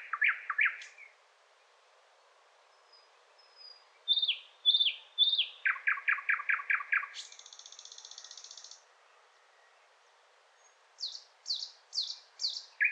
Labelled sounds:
Thrush Nightingale (Luscinia luscinia)
- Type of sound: song